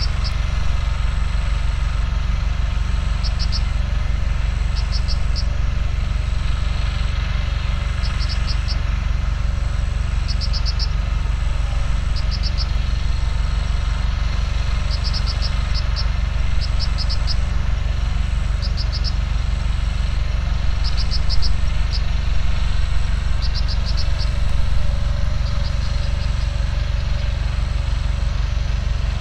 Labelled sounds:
Plain Prinia (Prinia inornata)
- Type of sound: call
- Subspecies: extensicauda
- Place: Emei Feng, Fujian, China
- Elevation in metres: 950
- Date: 2017-04-26 13:30
- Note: At edge of rice paddies (with generator in the background!)